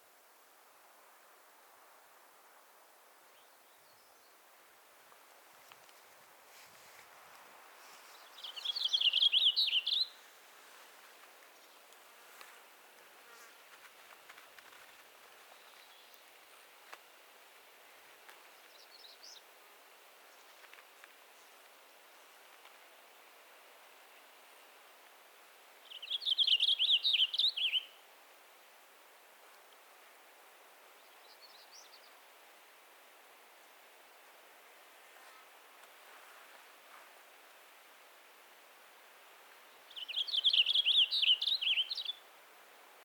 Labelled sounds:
Cassin's Finch (Haemorhous cassinii)
- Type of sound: song